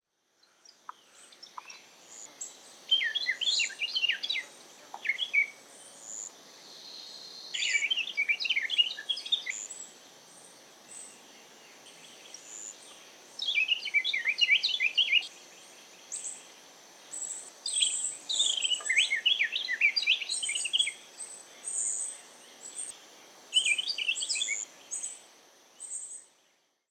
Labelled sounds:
Carolina Wren (Thryothorus ludovicianus)
- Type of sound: song
- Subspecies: ludovicianus
- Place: Skidaway Island, Chatham County, GA USA, United States
- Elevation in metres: 0
- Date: 2021-06-05 07:30